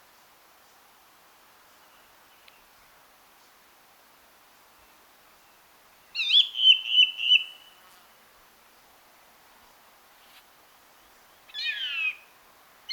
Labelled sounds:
Song Thrush (Turdus philomelos)
- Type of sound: song